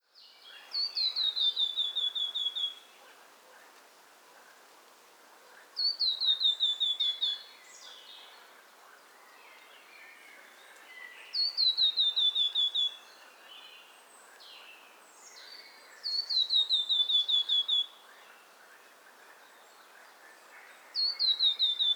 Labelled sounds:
Willow Tit (Poecile montanus)
- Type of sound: aberrant, song
- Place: Neuvic, Corrèze, Nouvelle-Aquitaine, France
- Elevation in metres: 600
- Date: 2019-06-02 16:00
- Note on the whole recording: Reacting to playback. High-pass filtered